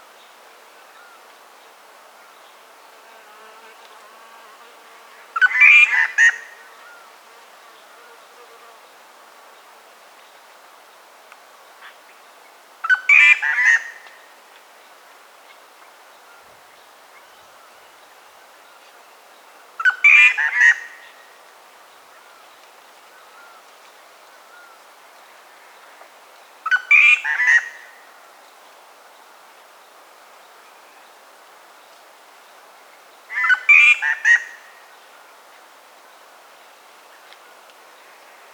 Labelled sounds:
Grey Treepie (Dendrocitta formosae)
- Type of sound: call